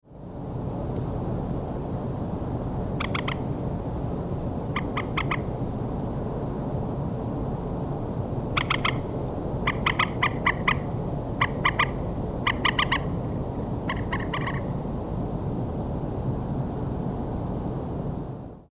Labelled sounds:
Common Moorhen (Gallinula chloropus)
- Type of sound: nocturnal flight call
- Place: Pihlajamäki, Helsinki, Uusimaa, Finland
- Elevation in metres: 40
- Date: 2020-04-28 00:23